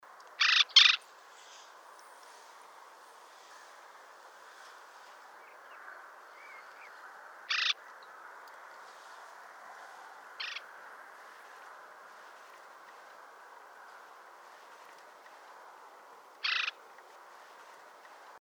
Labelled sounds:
Pallid Harrier (Circus macrourus)
- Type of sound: flight call
- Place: Avekapelle, West-Vlaanderen, Belgium
- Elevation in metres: 0
- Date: 2012-04-24